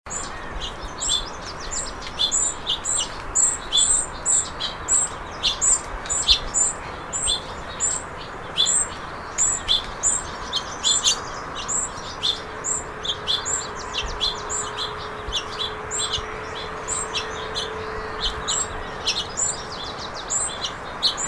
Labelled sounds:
Song Sparrow (Melospiza melodia)
- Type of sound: fledgling calls
- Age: nestling
- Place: Swan Lake, Victoria, Vancouver Island, BC, Canada
- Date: 2012-08-05 06:45